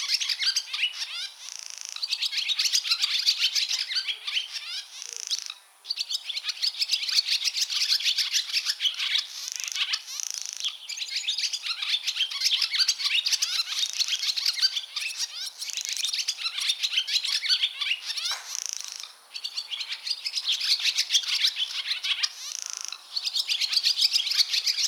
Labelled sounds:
Barn Swallow (Hirundo rustica)
- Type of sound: song